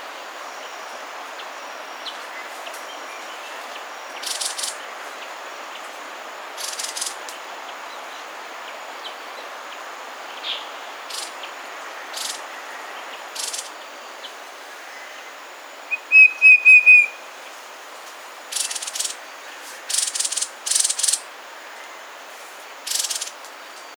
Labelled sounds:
Rufous-capped Babbler (Cyanoderma ruficeps)